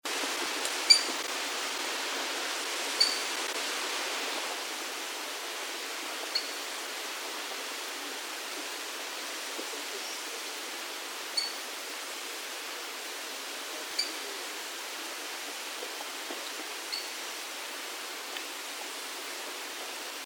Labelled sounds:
Black-thighed Grosbeak (Pheucticus tibialis)
- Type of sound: call
- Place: Tapanti Wildlife Refuge, Costa Rica
- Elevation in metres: 1100
- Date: 2001-03-21 10:15
- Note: Response to playback. Perched about 10-15m up humid cloud forest